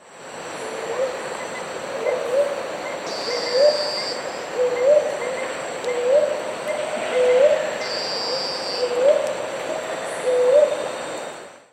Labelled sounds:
Brown Hawk-Owl (Ninox scutulata)
- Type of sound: song
- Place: KM 16-18, Kaengkrachan NP, Thailand
- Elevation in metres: 380
- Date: 2014-06-26 06:00